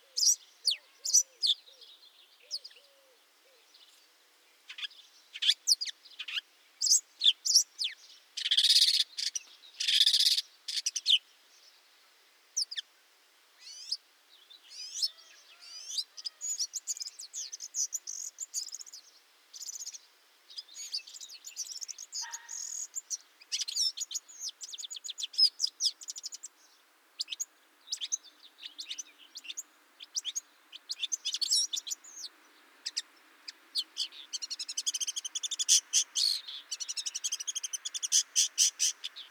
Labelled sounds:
Red-backed Shrike (Lanius collurio)
- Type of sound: song